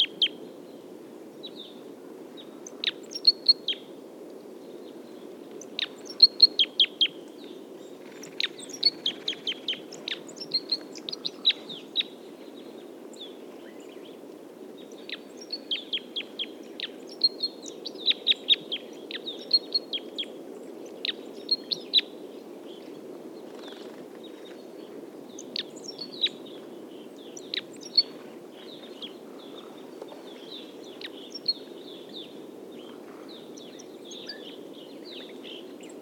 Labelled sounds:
Red Crossbill (Loxia curvirostra)